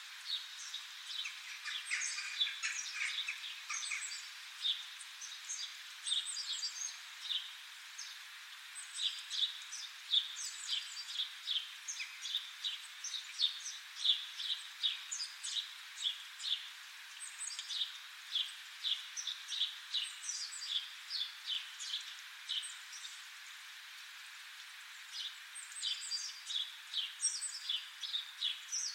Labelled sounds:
House Sparrow (Passer domesticus)
- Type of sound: call